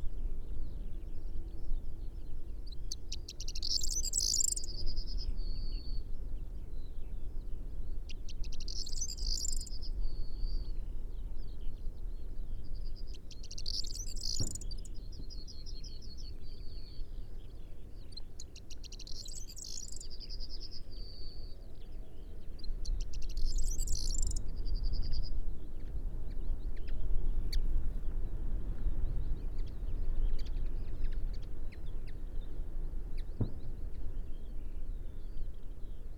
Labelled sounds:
Corn Bunting (Emberiza calandra)
- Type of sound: song